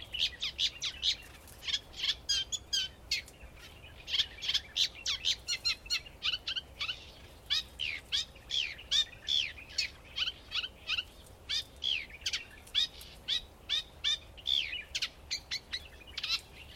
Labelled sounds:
Eurasian Reed Warbler (Acrocephalus scirpaceus)
- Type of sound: song